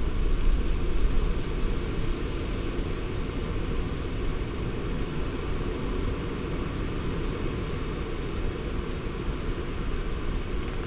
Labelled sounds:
Spotted Flycatcher (Muscicapa striata)